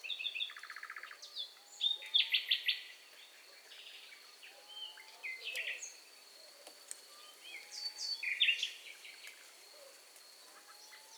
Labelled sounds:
Common Nightingale (Luscinia megarhynchos)